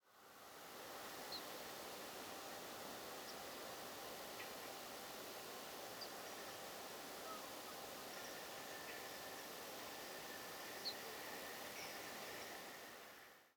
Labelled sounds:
Ortolan Bunting (Emberiza hortulana)
- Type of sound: nocturnal flight call
- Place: Tarnos, Landes, Nouvelle-Aquitaine, France
- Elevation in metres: 40
- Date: 2020-09-13 03:57
- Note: Filters used : high pass filter : 2000 kHz - 12 dB, amplify : 10dB, fade in, fade out